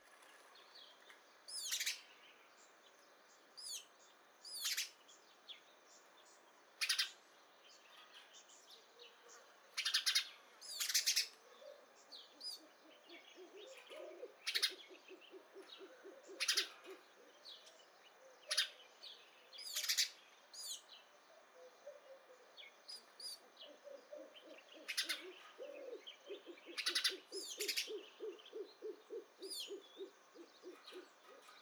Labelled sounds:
House Sparrow (Passer domesticus)
- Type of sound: begging call, call
- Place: Almadies, Ngor, Dakar, Senegal
- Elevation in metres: 10
- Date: 2017-09-23 10:00